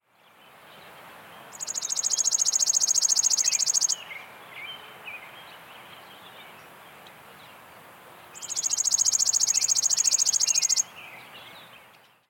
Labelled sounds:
Chipping Sparrow (Spizella passerina)
- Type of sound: song
- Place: Dordt College Campus, Sioux, Iowa, United States
- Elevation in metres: 440
- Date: 2011-04-23 06:54
- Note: Singing from within a planted Spruce tree